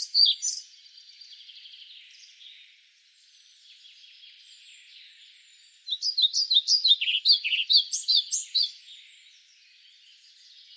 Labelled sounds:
European Pied Flycatcher (Ficedula hypoleuca)
- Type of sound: song